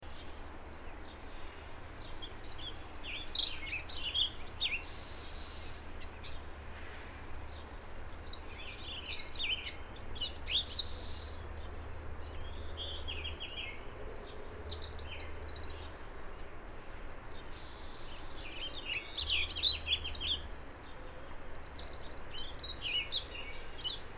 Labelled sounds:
Warbling Vireo (Vireo gilvus)